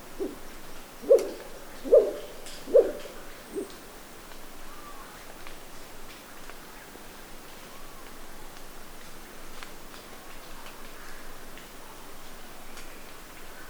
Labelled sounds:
Mottled Owl (Strix virgata)
- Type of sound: song